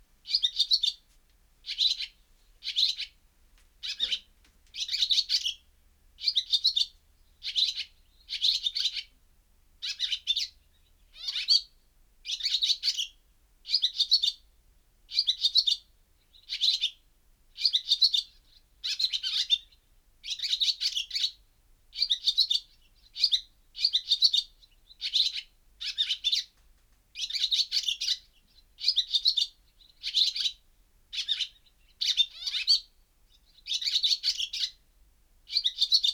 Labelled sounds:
Barn Swallow (Hirundo rustica)
- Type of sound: song
- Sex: male
- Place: Ryedale District (near Helperthorpe), North Yorkshire, England, United Kingdom
- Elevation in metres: 80
- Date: 2011-08-11 04:50